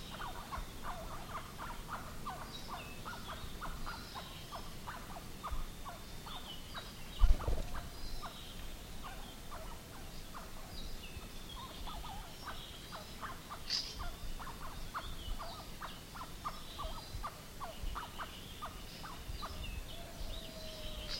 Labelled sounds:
Band-tailed Guan (Penelope argyrotis)
- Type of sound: call